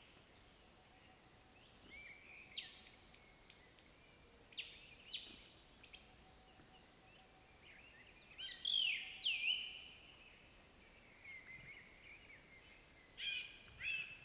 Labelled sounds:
Goldcrest (Regulus regulus)
- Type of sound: call